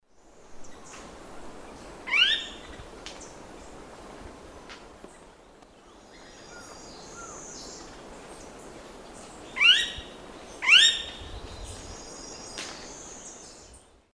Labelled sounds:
Crimson-mantled Woodpecker (Colaptes rivolii)
- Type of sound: call
- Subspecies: brevirostris
- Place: Napo: 'Cabañas San Isidro', 1-2 km SW Cosanga, Ecuador
- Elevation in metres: 2150
- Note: Moore et al. 2013: Bird Sounds of Ecuador DVD First interval shortened